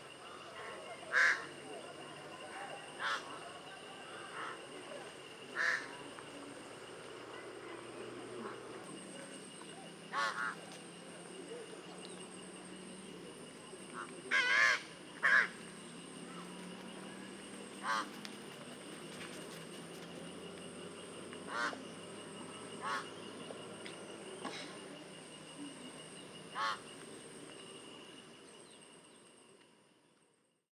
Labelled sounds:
Pied Crow (Corvus albus)
- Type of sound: call